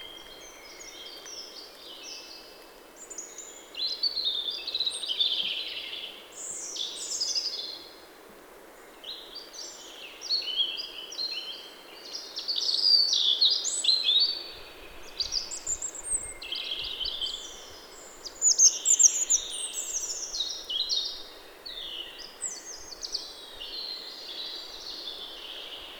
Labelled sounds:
European Robin (Erithacus rubecula)
- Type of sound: song